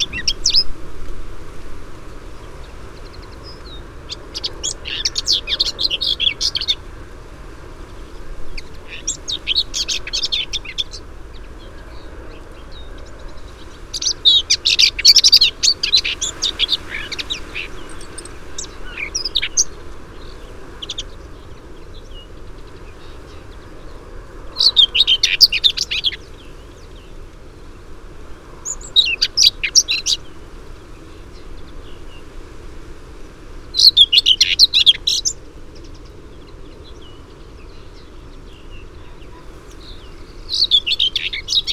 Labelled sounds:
Common Whitethroat (Curruca communis)
- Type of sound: song